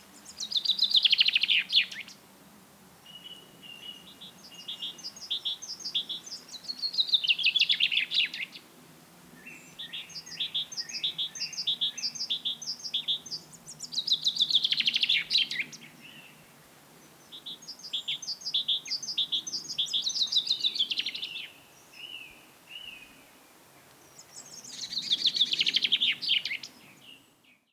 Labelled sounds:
Common Chaffinch (Fringilla coelebs)
- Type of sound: song